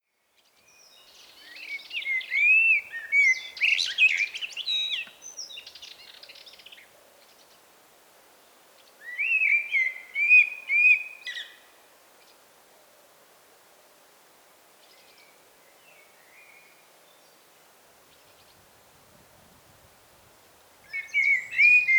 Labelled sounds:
Common Blackbird (Turdus merula)
- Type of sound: song
- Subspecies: mauritanicus
- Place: Forêt du Remel, Menzel Jemil, Gouvernorat de Bizerte, Tunisia
- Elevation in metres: 30
- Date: 2015-05-11 18:00
- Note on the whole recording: Hig-pass filtered (1000Hz, 6dB)